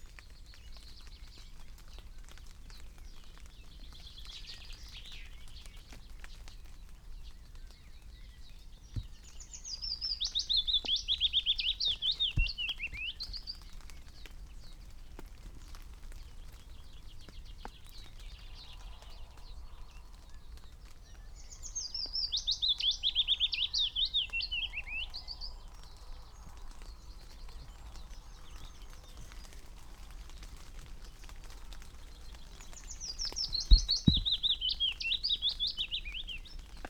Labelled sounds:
Willow Warbler (Phylloscopus trochilus)
- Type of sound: song